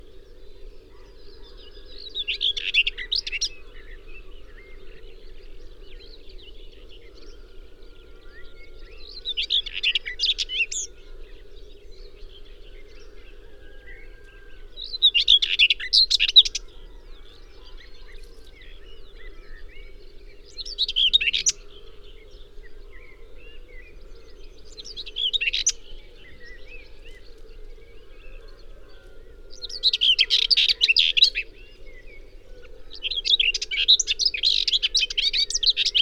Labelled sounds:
Common Whitethroat (Curruca communis)
- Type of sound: song
- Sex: male
- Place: Ryedale District (near Helperthorpe), North Yorkshire, England, United Kingdom
- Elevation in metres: 80
- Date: 2009-05-23 05:02